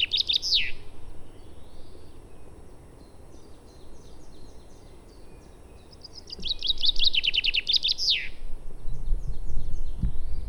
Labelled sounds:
Common Chaffinch (Fringilla coelebs)
- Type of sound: song